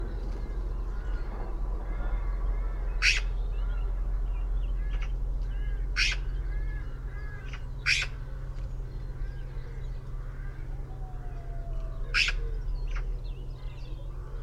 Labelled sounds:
Eurasian Magpie (Pica pica)
- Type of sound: call
- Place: Ireland (near Buttevant), Cork, County Cork, Ireland
- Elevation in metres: 90
- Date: 2021-04-11 10:00